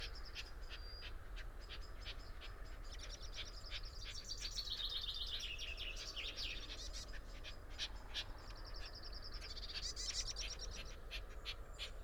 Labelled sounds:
Red-legged Partridge (Alectoris rufa)
- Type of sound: call
- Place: Ryedale District (near West Lutton), North Yorkshire, England, United Kingdom
- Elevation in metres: 100
- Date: 2016-03-08 07:14